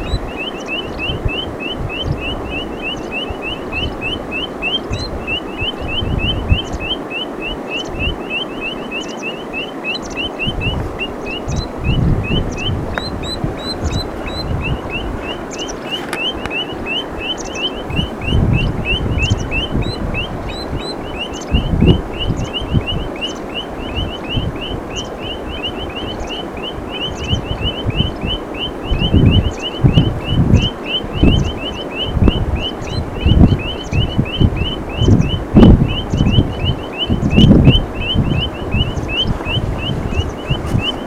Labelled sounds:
Grey-tailed Tattler (Tringa brevipes)
- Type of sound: alarm call